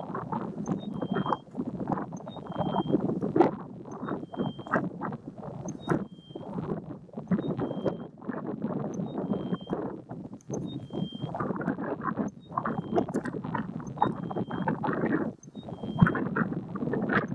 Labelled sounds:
Bar-tailed Lark (Ammomanes cinctura)
- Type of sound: song